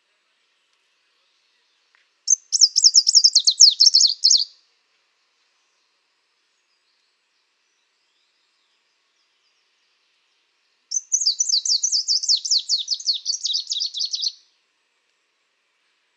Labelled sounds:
Greenish Warbler (Phylloscopus trochiloides)
- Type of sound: song